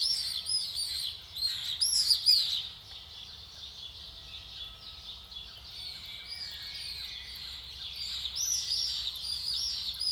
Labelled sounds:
Pallid Swift (Apus pallidus)